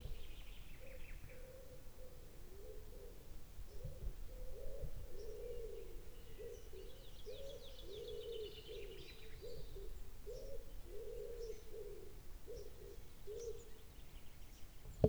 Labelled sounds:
Common Wood Pigeon (Columba palumbus)
- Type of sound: song
- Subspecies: azorica
- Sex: male
- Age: adult
- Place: Pau Velho, Praia da Vitória, Azores, Portugal
- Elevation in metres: 440
- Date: 2023-07-03 19:49